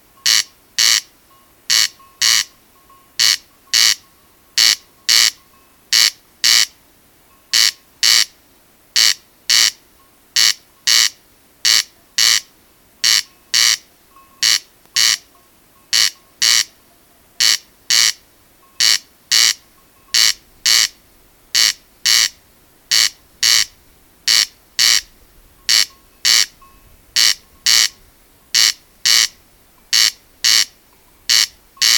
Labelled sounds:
Corn Crake (Crex crex)
- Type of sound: song